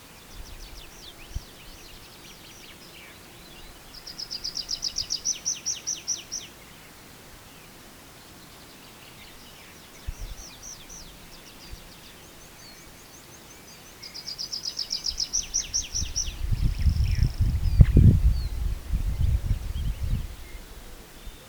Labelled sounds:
Tree Pipit (Anthus trivialis)
- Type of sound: song